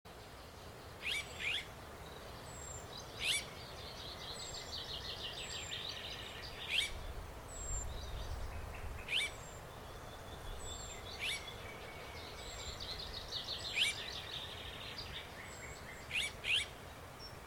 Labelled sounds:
Iberian Magpie (Cyanopica cooki)
- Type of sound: call
- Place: río jándula, sierra de andújar, jaén, andalucía, Spain
- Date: 2017-04-19